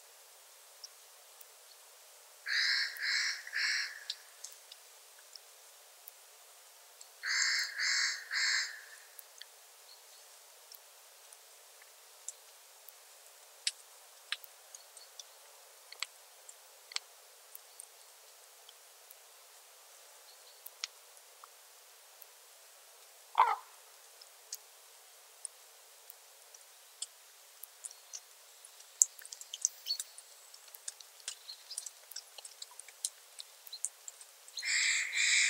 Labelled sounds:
Spotted Nutcracker (Nucifraga caryocatactes)
- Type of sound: call